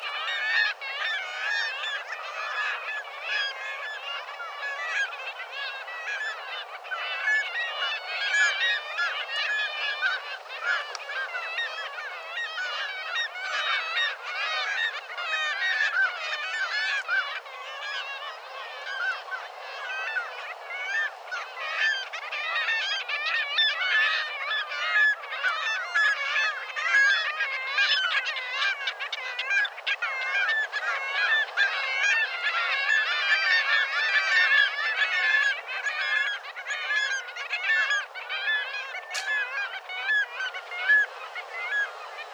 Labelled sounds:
Black-legged Kittiwake (Rissa tridactyla)
- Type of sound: call
- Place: Arrondissement de Bayeux (near Saint-Pierre-du-Mont), Calvados, Normandy, France
- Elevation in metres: 20
- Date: 2024-03-06 13:33